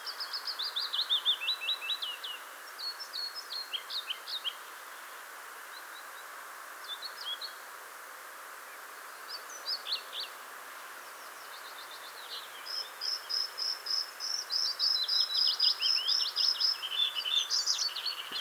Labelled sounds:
Bluethroat (Luscinia svecica)
- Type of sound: song